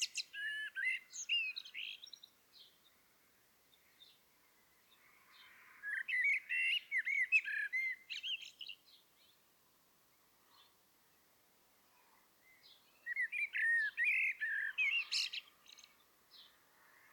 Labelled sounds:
Common Blackbird (Turdus merula)
- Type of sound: song